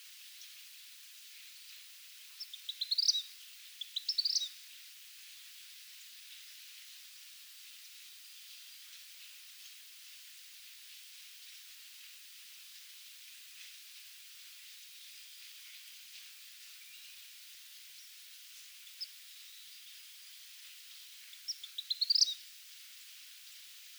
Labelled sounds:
Vermilion Flycatcher (Pyrocephalus obscurus)